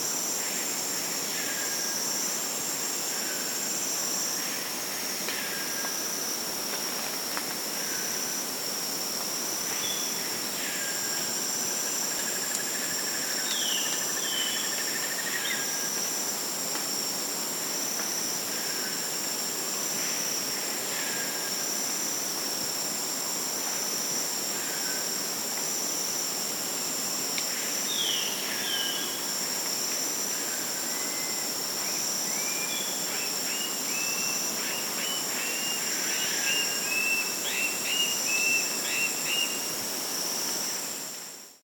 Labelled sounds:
Bronzy Jacamar (Galbula leucogastra)
- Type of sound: song